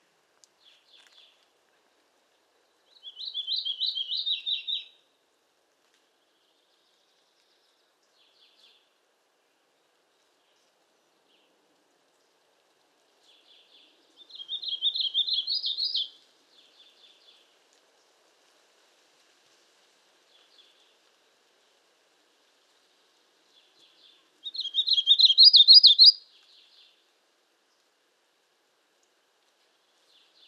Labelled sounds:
Painted Whitestart (Myioborus pictus)
- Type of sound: song